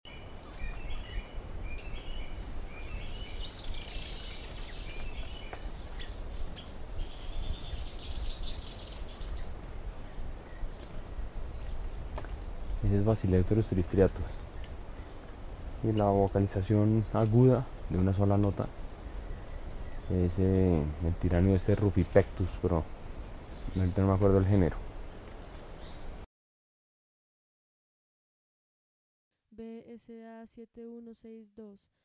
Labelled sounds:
Three-striped Warbler (Basileuterus tristriatus)
- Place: PNN Cueva de los Guácharos, Colombia
- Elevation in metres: 1810
- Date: 2001-01-11